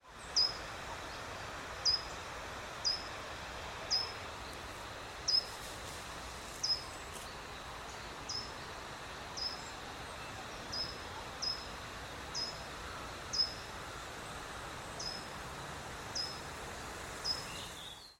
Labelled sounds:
Short-toed Treecreeper (Certhia brachydactyla)
- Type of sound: call
- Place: Dommeilplantsoen, near Genneper Parken, Eindhoven, Noord-Brabant, Netherlands
- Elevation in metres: 20
- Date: 2020-07-02 10:19
- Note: Traffic and wind noise